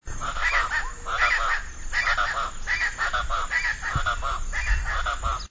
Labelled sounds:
Speckled Chachalaca (Ortalis guttata)
- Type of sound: call
- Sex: female, male
- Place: Yacuma, Beni Department, Bolivia
- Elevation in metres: 190
- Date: 1998-10-03 06:00
- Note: Morning calls of a small chacahalaca group